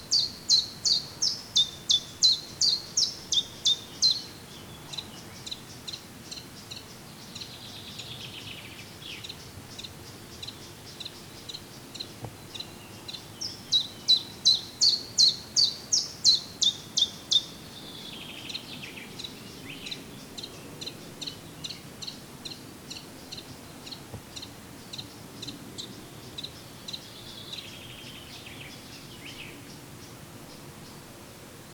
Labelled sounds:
Common Chiffchaff (Phylloscopus collybita)
- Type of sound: song